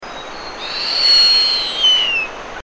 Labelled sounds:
Tawny Fish Owl (Ketupa flavipes)
- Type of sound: alarm call, call
- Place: jim corbett national park, India
- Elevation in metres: 1400
- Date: 2016-06-11 16:00